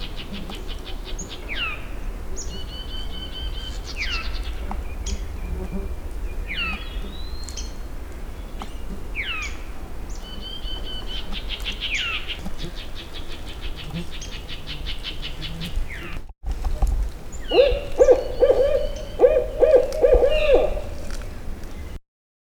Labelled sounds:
Barred Owl (Strix varia)
- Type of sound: call